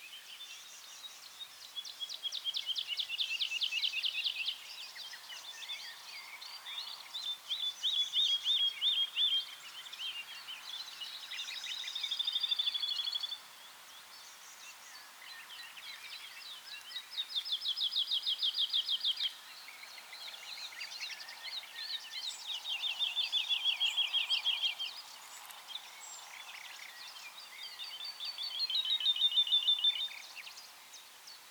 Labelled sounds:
Woodlark (Lullula arborea)
- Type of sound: song